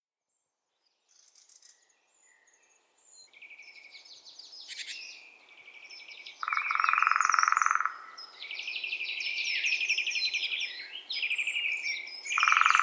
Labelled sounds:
Lesser Spotted Woodpecker (Dryobates minor)
- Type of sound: drumming
- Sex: male
- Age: adult
- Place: Planken Wambuis, Wolfsbergen, Netherlands
- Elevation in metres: 30
- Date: 2021-04-13 07:44